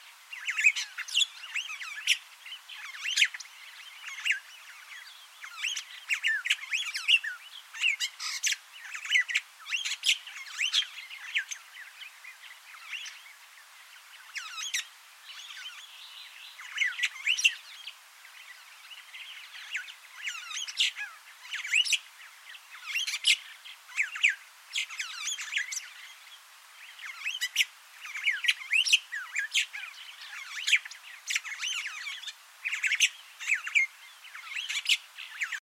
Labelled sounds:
Cape Starling (Lamprotornis nitens)
- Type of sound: song